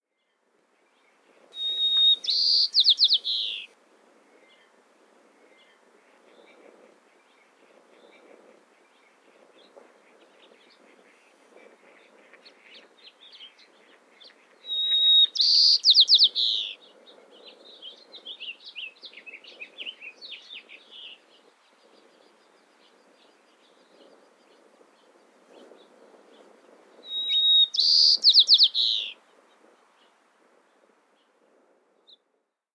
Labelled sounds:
White-crowned Sparrow (Zonotrichia leucophrys)
- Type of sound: song
- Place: Morro Bay, San Luis Obispo, California, United States
- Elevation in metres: 10
- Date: 2014-05-19 18:32
- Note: I clean this up a bit with noise reduction. I believe some of the noise was cause by the high power line that were present at another location earlier that day